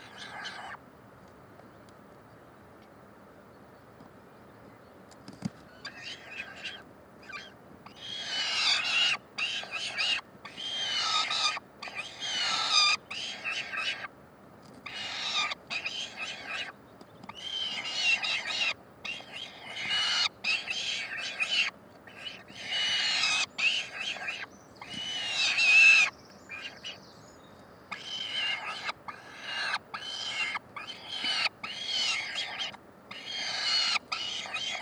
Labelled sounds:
Peregrine Falcon (Falco peregrinus)
- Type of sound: begging call